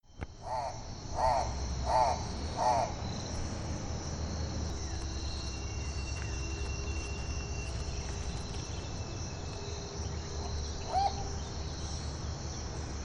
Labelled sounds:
Schalow's Turaco (Tauraco schalowi)
- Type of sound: call
- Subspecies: schalowi
- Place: Haut-Katanga, Katanga, Congo (Democratic Republic)
- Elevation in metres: 1200
- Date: 2017-12-27 07:00
- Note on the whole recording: One Schalow's perched in same tree with two Ross's Turacos , about 15 m above ground, near tree top